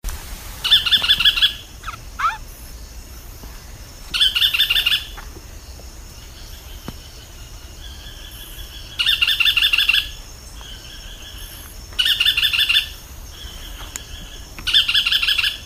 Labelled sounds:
White-eyed Foliage-gleaner (Automolus leucophthalmus)
- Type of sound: song
- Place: Sendero Macuco, Parque Nacional Iguazú, Misiones, Argentina
- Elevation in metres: 190
- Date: 2016-12-21 11:30
- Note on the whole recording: Countersinging with another bird in the background, near bird about 15ft away in understory of forest near trail. Amplified with Audacity